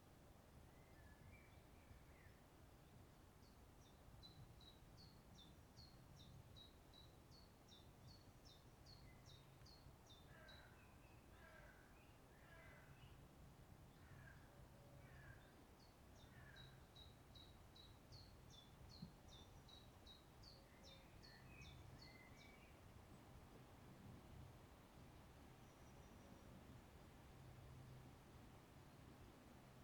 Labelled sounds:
Common Chiffchaff (Phylloscopus collybita)